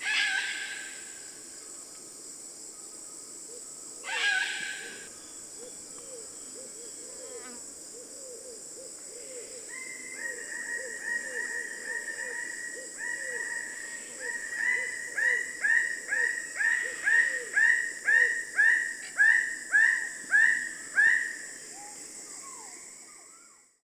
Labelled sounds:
Red Bird-of-paradise (Paradisaea rubra)
- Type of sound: call